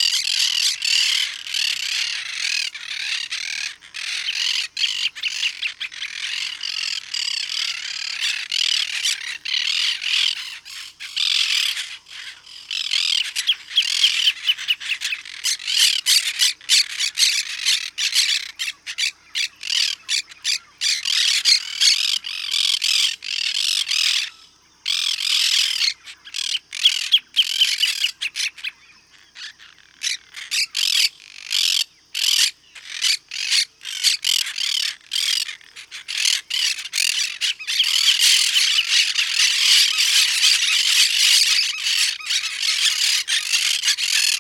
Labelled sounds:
Monk Parakeet (Myiopsitta monachus)
- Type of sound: call